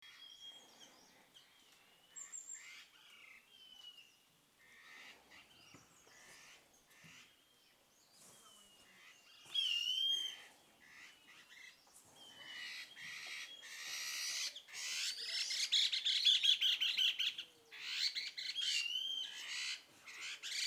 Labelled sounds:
White-throated Laughingthrush (Pterorhinus albogularis)
- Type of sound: call, flight call
- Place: Camp X-Terra, Ranichauri, Tehri Garhwal, Uttarakhand, India
- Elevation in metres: 1900
- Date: 2017-10-11 06:30
- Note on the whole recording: Flock of 12-15 individuals calling from in an apple orchard adjoining an Oak-Rhododendron Mixed Forest. Birds were flying from tree to tree, while calling and foraging close to and on the ground. Cool (10-12 degrees C) and clear weather